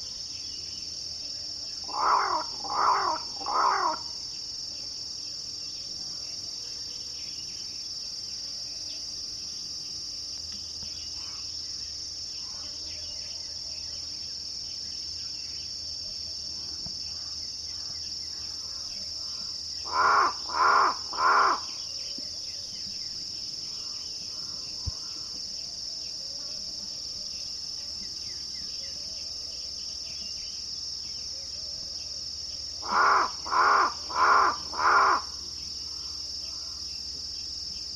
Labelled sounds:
Cape Crow (Corvus capensis)
- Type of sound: call